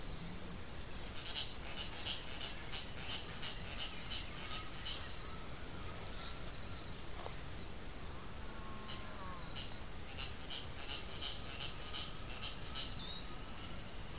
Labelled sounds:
Masked Tityra (Tityra semifasciata)
- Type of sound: song
- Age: adult
- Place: Fazenda São Miguel, Itajá, Goiás, Brazil
- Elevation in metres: 550
- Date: 2024-01-20 6:15
- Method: in the hand